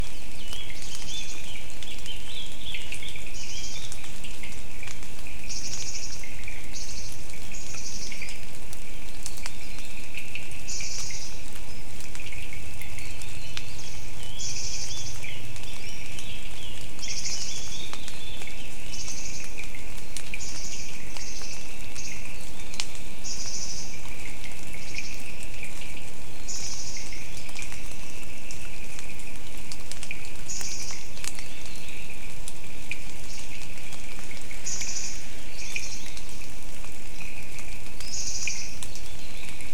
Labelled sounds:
Black-and-orange Flycatcher (Ficedula nigrorufa)
- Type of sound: call
- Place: Kodaikanal, Dindigul, Tamil Nadu, India
- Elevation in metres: 2100
- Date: 2018-08-29 08:10